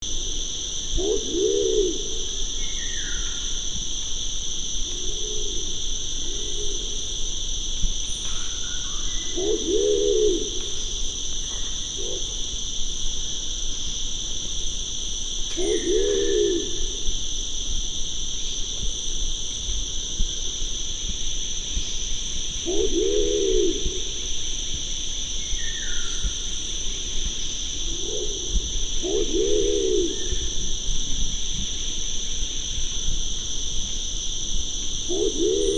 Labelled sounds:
Green Imperial Pigeon (Ducula aenea)
- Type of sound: song
- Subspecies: andamanica
- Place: Chiriya Tappu, South Andaman, India
- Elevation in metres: 20
- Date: 2006-12-14 16:50